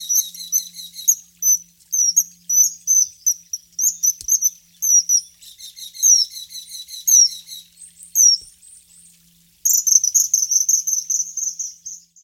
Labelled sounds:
Common Kingfisher (Alcedo atthis)
- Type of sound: call, flight call
- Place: Zsira, Sopron–Fertődi, Gyor-Moson-Sopron, Hungary
- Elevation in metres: 190
- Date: 2016-04-16 06:30